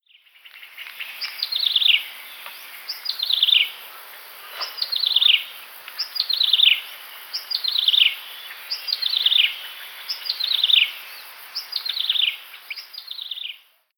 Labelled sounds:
Yellow-bellied Prinia (Prinia flaviventris)
- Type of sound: song
- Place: Thai Samakkhi Village, Amphoe Wang Nam Khiao, Chang Wat Nakhon Ratchasima, Thailand
- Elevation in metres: 440
- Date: 2020-08-09 11:18
- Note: Initially misidentified as Plain Prinia, but the song is clearly Yellow-bellied